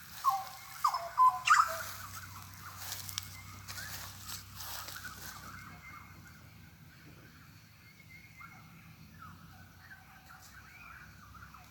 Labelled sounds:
Silver-backed Butcherbird (Cracticus argenteus)
- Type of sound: dawn song